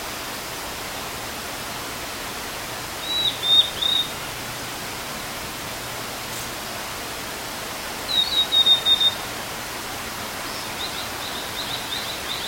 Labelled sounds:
Blue-and-white Flycatcher (Cyanoptila cyanomelana)
- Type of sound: song